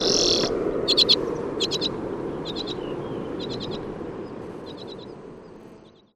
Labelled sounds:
Common Redpoll (Acanthis flammea)
- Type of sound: song
- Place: Kuoletisjaure, Mierkenis, Arjeplog Municipality, Norrbottens län, Sweden
- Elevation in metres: 700
- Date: 2020-06-14 10:00